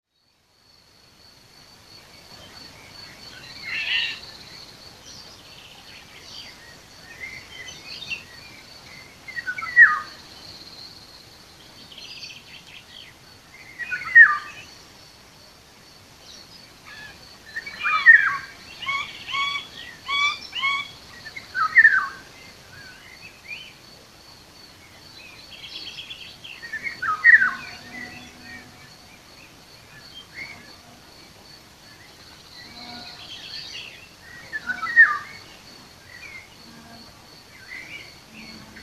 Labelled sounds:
Eurasian Golden Oriole (Oriolus oriolus)
- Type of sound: song
- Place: Galata, Dyulevo, Pazardzhik Province, Bulgaria
- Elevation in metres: 500
- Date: 2016-04-19 19:19